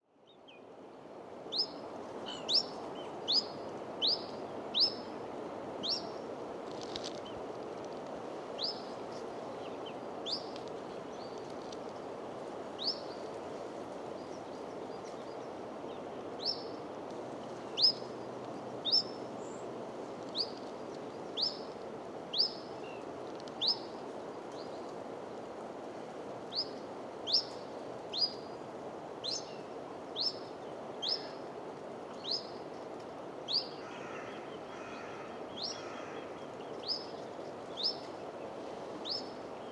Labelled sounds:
Common Chiffchaff (Phylloscopus collybita)
- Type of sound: call
- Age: adult
- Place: Touza das Aceñas, O Carreirón, Arousa, Pontevedra, Galicia, Spain
- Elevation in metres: 0
- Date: 2023-11-18 11:30